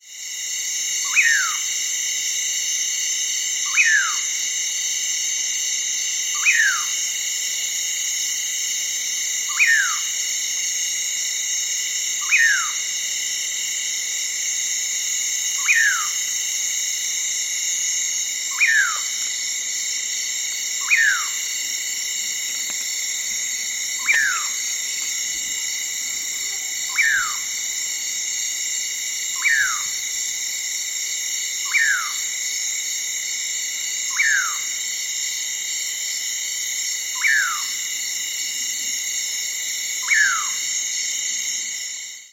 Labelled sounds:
Pauraque (Nyctidromus albicollis)
- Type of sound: song
- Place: Reserva Natural Cauquitá, Colombia
- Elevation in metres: 1100
- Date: 2019-02-06 18:30